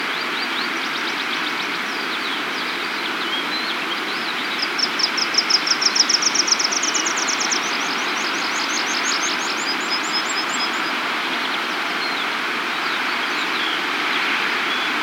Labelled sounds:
European Rock Pipit (Anthus petrosus)
- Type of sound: flight call
- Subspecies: petrosus
- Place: Goulien, Finistère, Bretagne, France
- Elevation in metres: 80
- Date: 2021-03-27 11:00